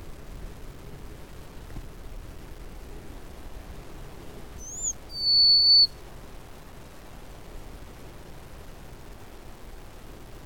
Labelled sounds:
Short-clawed Lark (Certhilauda chuana)
- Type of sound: song